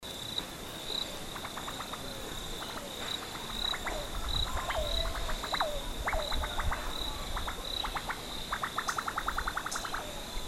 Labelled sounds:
Slender-tailed Nightjar (Caprimulgus clarus)
- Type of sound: call
- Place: East Shewa, Oromia, Ethiopia
- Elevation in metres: 1600
- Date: 2015-01-11 18:44
- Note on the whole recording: Soft bubbling calls of (at least) two birds flying around about five metres above the ground at dusk